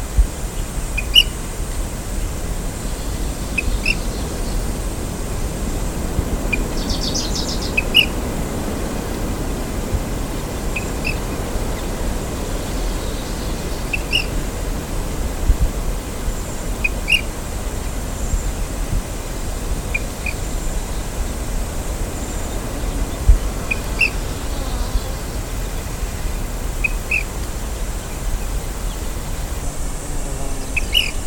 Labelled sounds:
Ash-throated Flycatcher (Myiarchus cinerascens)
- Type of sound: call